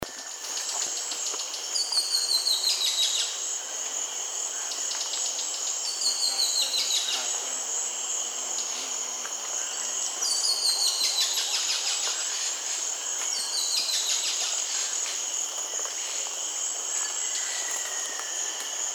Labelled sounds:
Green-and-rufous Kingfisher (Chloroceryle inda)
- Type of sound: song?, call
- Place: Poti Hill, N Palumeu, Suriname
- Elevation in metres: 170
- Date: 2011-03-13 11:30
- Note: Aggresive response to playback by a bird sitting in dense branches over where river flooded edge of forest